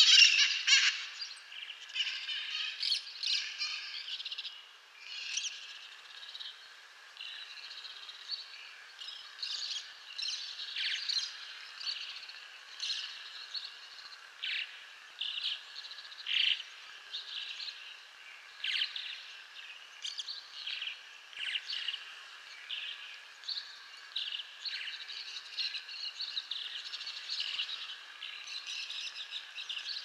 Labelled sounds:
Southern Martin (Progne elegans)
- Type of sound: call